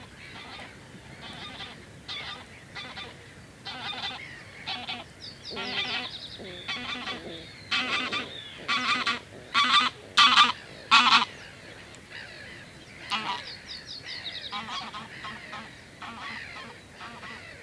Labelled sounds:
Greylag Goose (Anser anser)
- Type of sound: flight call
- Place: Kyrkbytjärn, Falun, Sweden
- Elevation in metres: 110
- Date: 2020-05-03 07:00
- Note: HP filtered at 100 Hz 12 dB/oct